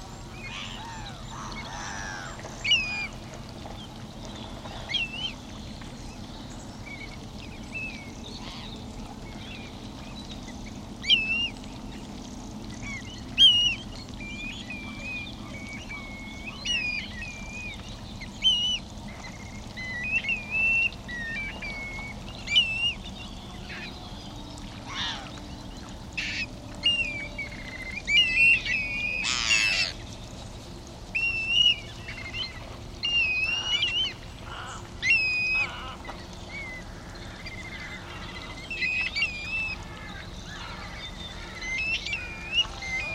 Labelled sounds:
Grey Plover (Pluvialis squatarola)